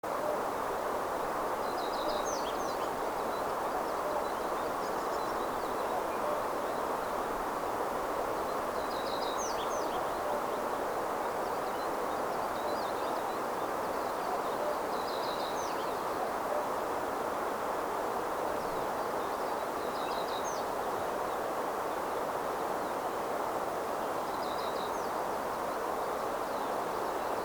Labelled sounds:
Little Bunting (Emberiza pusilla)
- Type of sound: song
- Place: Momskiy Natsional'nyy Ulus, Sakha Republic, Russian Federation
- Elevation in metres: 420
- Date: 2021-06-17 05:00